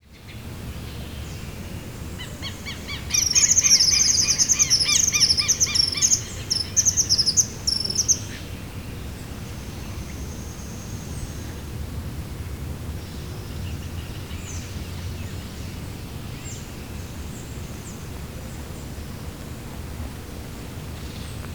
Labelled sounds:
White-throated Kingbird (Tyrannus albogularis)
- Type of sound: duet, song
- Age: adult
- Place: Floresta Estadual Edmundo Navarro de Andrade (FEENA), Rio Claro, São Paulo, Brazil
- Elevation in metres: 650
- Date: 2019-10-01 09:30